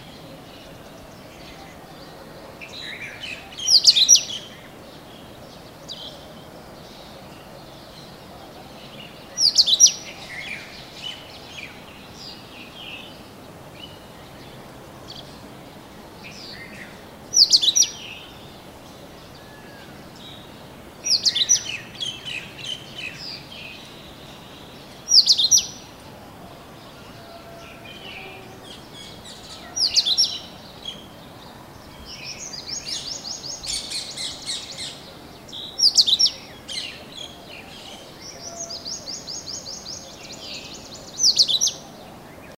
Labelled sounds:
Indian Robin (Copsychus fulicatus)
- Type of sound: song